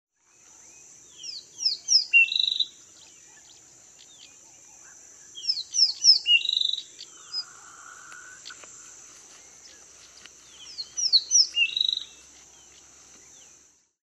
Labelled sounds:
Rattling Cisticola (Cisticola chiniana)
- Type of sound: song
- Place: Nylsvley Nature Reserve, Limpopo, South Africa
- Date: 2013-02-03 06:00